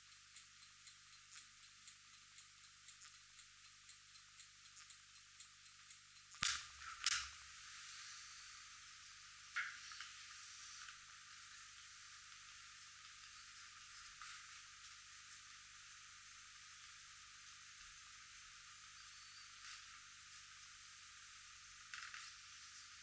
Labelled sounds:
Sickle-bearing Bush-cricket (Phaneroptera falcata)
- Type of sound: calling song